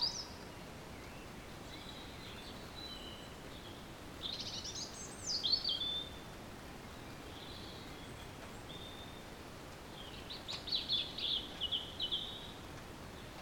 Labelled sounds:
Tawny Owl (Strix aluco)
- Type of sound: song